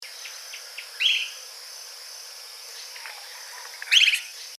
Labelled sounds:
Stripe-necked Tody-Tyrant (Hemitriccus striaticollis)
- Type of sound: call
- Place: Chapada de Areia, State of Tocantins, Brazil
- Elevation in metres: 220
- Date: 2018-08-21 07:00